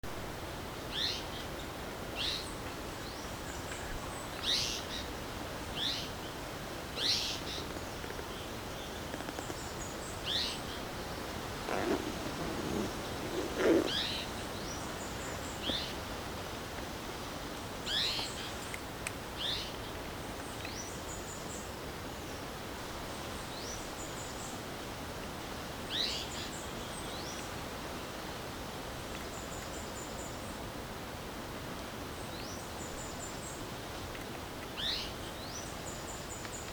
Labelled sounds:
Lesser Kiskadee (Philohydor lictor)
- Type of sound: Song?
- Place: vereda El Delirio, Orocue, Casanare, Colombia
- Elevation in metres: 130
- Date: 2012-01-27 12:53